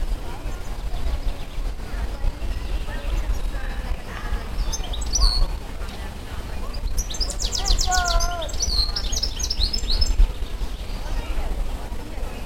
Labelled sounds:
European Goldfinch (Carduelis carduelis)
- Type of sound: song